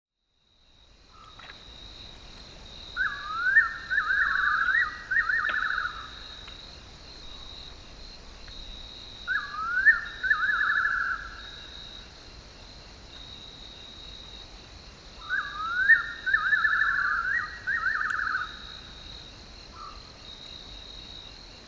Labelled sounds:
Fiery-necked Nightjar (Caprimulgus pectoralis)
- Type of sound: song
- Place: Kafue National Park, Zambia
- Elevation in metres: 1100
- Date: 2023-08-23 19:30